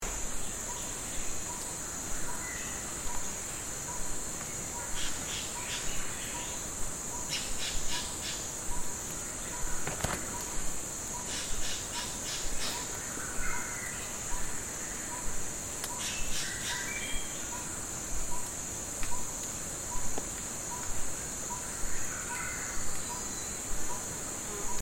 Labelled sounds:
Red-rumped Tinkerbird (Pogoniulus atroflavus)
- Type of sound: song
- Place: Mbam et Djerem National Park, main forest transect, ecotone savanna-forest, Cameroon
- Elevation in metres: 800
- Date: 2019-03-06 09:00